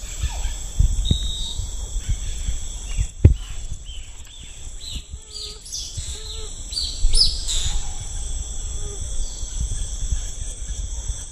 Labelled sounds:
Golden-headed Manakin (Ceratopipra erythrocephala)
- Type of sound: call